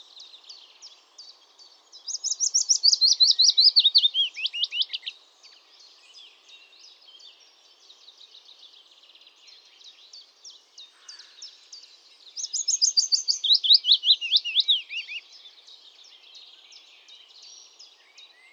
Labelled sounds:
Willow Warbler (Phylloscopus trochilus)
- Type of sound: song